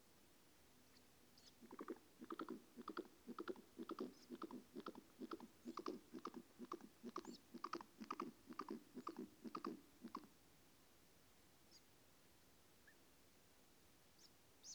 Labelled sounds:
Great Grey Owl (Strix nebulosa)